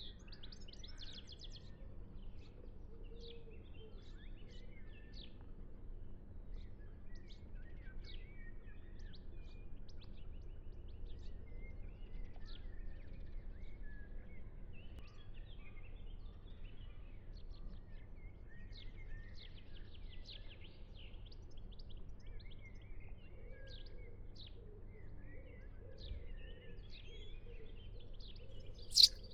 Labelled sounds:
Eurasian Tree Sparrow (Passer montanus)
- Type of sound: call